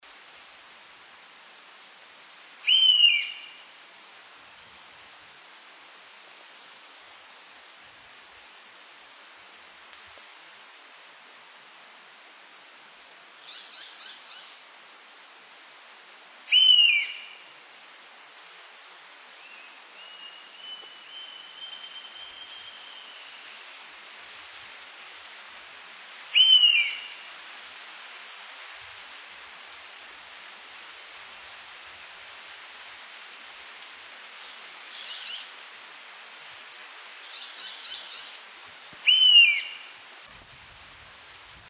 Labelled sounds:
Grey-lined Hawk (Buteo nitidus)
- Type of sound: call
- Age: adult
- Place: Mata do Matão, Fazenda Pindoba, Campo Alegre, Alagoas., Brazil
- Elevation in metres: 160
- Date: 2009-04-20 10:00